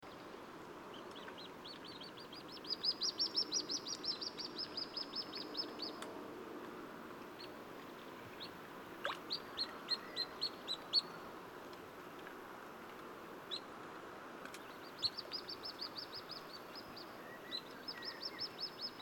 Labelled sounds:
Little Grebe (Tachybaptus ruficollis)
- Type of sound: begging call
- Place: Ekolsund, Enköpings kommun, Sweden
- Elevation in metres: 10
- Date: 2022-07-10 12:00